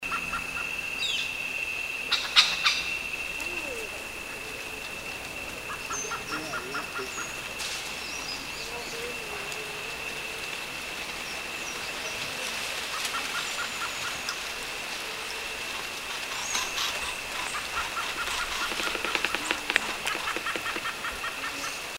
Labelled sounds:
Velasquez's Woodpecker (Melanerpes santacruzi)
- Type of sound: call, drumming
- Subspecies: santacruzi
- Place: Takalik Abaj archeological site, Guatemala
- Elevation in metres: 600
- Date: 2013-03-06 14:30
- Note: Two birds around a nest cavity, still excavating it